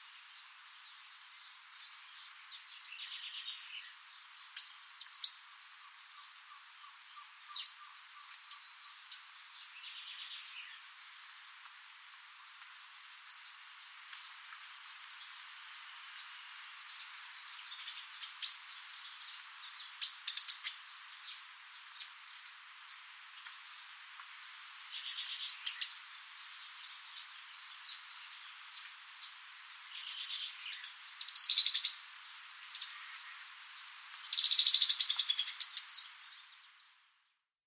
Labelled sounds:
Olive-green Tanager (Orthogonys chloricterus)
- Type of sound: call